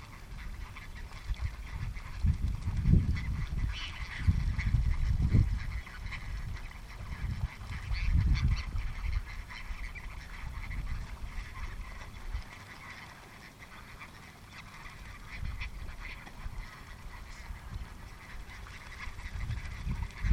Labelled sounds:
Bonaparte's Gull (Chroicocephalus philadelphia)
- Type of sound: call